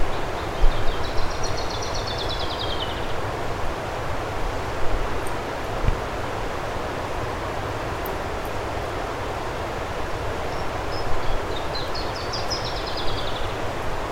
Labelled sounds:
Black-crested Warbler (Myiothlypis nigrocristata)
- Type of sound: song
- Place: La Calera, Cundinamarca, Colombia
- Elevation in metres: 3100
- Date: 2018-06-03 08:02